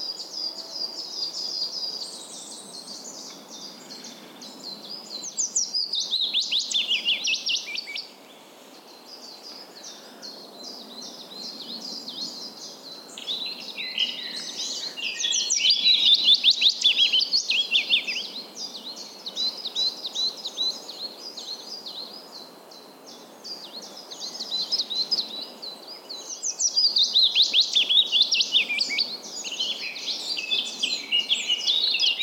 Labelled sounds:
Willow Warbler (Phylloscopus trochilus)
- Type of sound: song